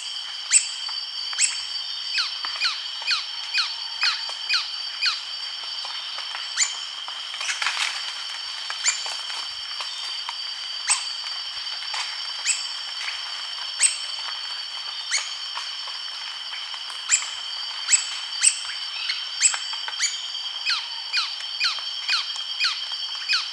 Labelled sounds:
Ochre-bellied Flycatcher (Mionectes oleagineus)
- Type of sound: song